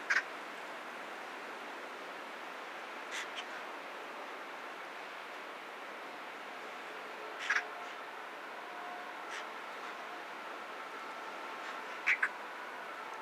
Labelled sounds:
Eurasian Magpie (Pica pica)
- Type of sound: call